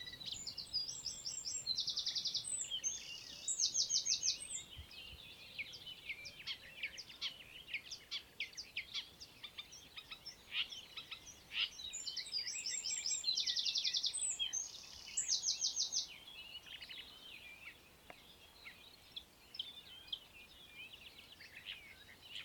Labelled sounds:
Marsh Warbler (Acrocephalus palustris)
- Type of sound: song